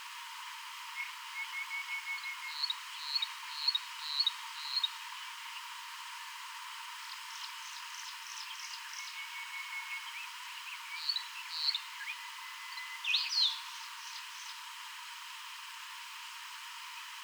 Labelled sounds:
Russet Bush Warbler (Locustella mandelli)
- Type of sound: song